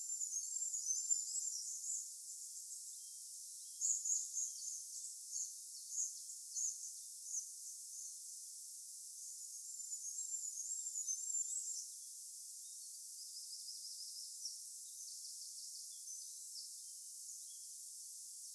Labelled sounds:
Goldcrest (Regulus regulus)
- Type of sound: song